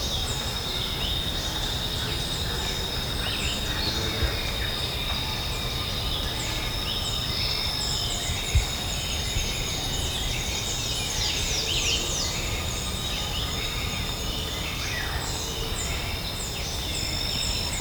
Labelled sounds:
Scaled Antpitta (Grallaria guatimalensis)
- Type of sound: call